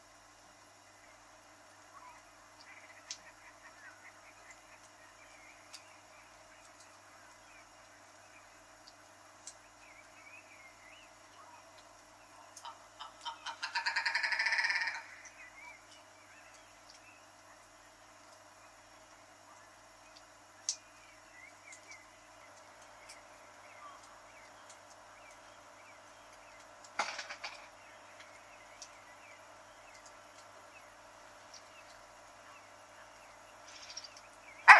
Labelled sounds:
Willow Ptarmigan (Lagopus lagopus)